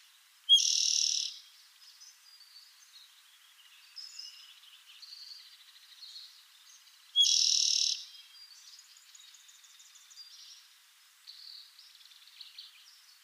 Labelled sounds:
Spotted Towhee (Pipilo maculatus)
- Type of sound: song